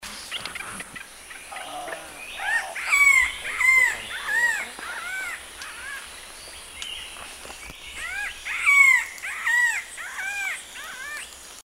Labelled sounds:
Raffles's Malkoha (Rhinortha chlorophaea)
- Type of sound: call, song
- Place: Kaeng Krachan National Park, Ban Krang, KM 15-18, Phetchaburi, Thailand
- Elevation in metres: 400
- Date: 2012-01-24
- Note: Flew into a vine tangle and called before flying across the road into another vine tangle where it continued to sing as it moved through the tangle looking for food finally finding a cicada to chomp on